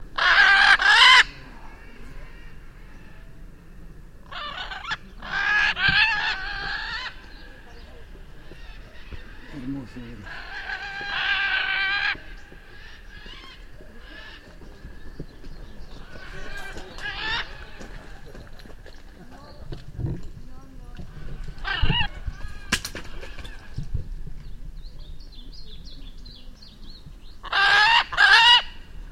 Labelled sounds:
Military Macaw (Ara militaris)
- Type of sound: flight call, human voice
- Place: canyon del sabino Santa María Tecomavaca, Santa María Tecomavaca, Oaxaca, Mexico
- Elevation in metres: 650
- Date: 2017-07-29 07:00